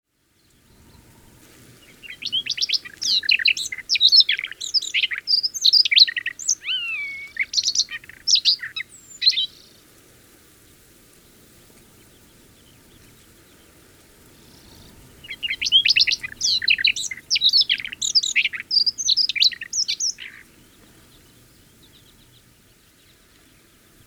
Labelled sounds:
Siberian Rubythroat (Calliope calliope)
- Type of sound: song
- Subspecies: calliope
- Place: Shakhtyorskiy, Anadyrskiy rayon, Chukotskiy, Russian Federation
- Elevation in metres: 100
- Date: 2017-06-21 10:30
- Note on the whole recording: In willow scrub